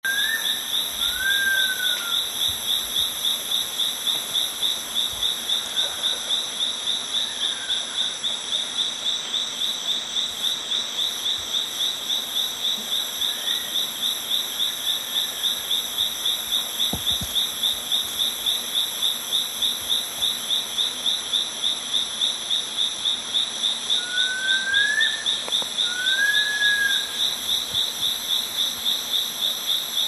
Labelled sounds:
Barred Puffbird (Nystalus radiatus)
- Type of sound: song
- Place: RNA El Paujil, Serrania de las Quinchas, Santander, Colombia
- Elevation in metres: 180
- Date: 2007-04-20